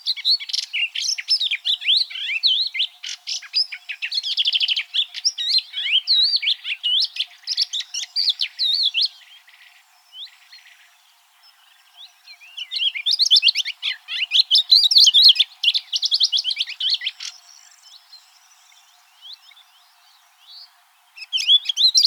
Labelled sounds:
Thekla's Lark (Galerida theklae)